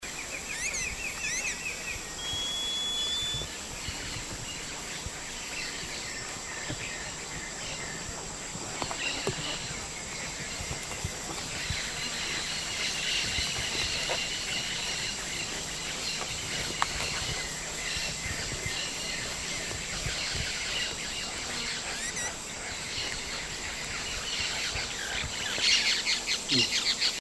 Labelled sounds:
Yellow-cheeked Becard (Pachyramphus xanthogenys)
- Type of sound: call, song
- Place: Oceania, Madre de Dios, Peru
- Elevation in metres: 300
- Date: 2011-11-15 07:50
- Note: Response to playback from a pair (male on mic giving whine and short calls, female (?) off mic. Perched about 20m up, male flew in overhead into dead tree. Second bird flew past, joined by first, and flew farther into pasture to perch in a tree. A remarkable record, but not too surprising given recent records from Acre